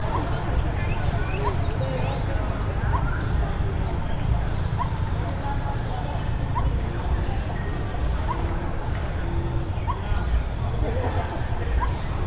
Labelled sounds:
Coppersmith Barbet (Psilopogon haemacephalus)
- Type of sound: call
- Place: Angkor Wat, temple area, Siem Reap, Cambodia
- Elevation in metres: 65
- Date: 2018-11-23 07:17
- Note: Single call: “wakk – wakk – wakk –“ repeted many times with steady puls. Recorded inside the surrounding forest of the temple area